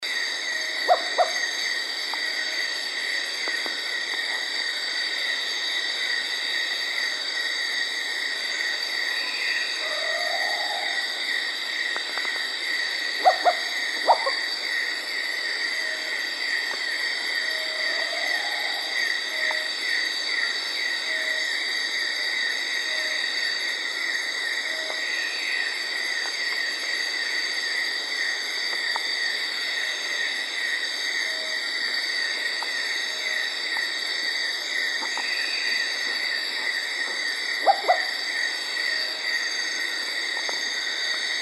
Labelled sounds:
Large Frogmouth (Batrachostomus auritus)
- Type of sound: call
- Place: Taman Negara, Pahang, Malaysia
- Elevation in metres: 75
- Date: 2008-05-31 20:11